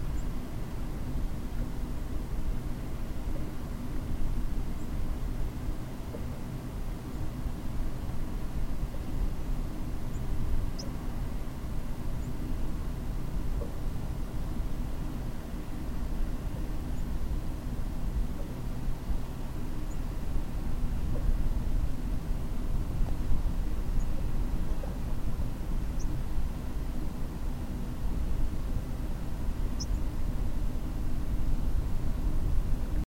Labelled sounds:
Vesper Sparrow (Pooecetes gramineus)
- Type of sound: call